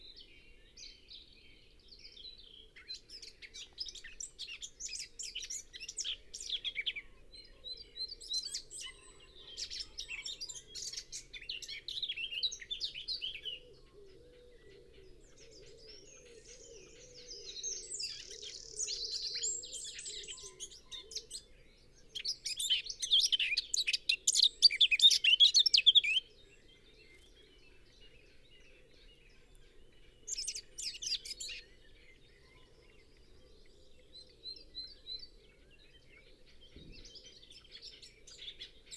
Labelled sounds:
Eurasian Blackcap (Sylvia atricapilla)
- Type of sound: song
- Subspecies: atricapilla
- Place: Ryedale District, (near West Lutton), North Yorkshire, England, United Kingdom
- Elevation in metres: 100
- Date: 2019-04-20 06:27